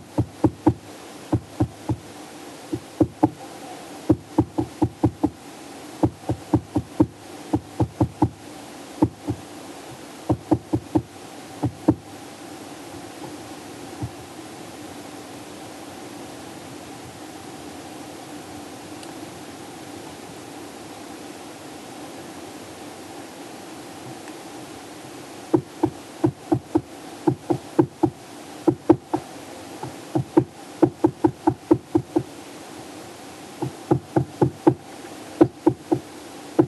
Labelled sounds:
Black Woodpecker (Dryocopus martius)
- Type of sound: drumming